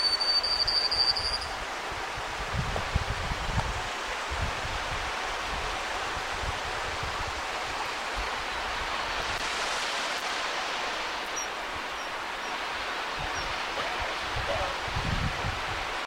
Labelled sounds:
Luzon Water Redstart (Phoenicurus bicolor)